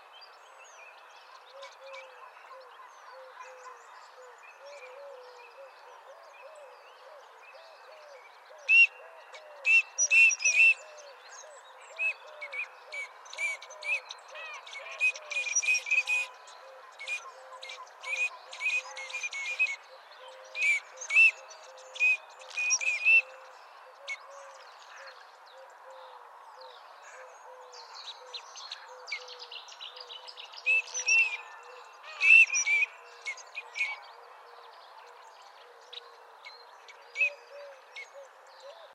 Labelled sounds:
Eurasian Teal (Anas crecca)
- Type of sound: call